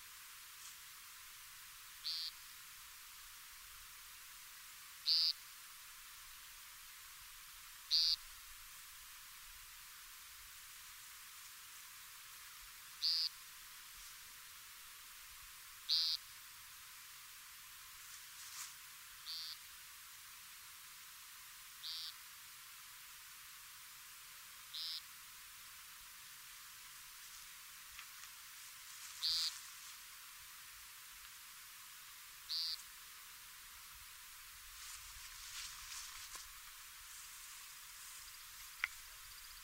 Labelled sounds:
American Woodcock (Scolopax minor)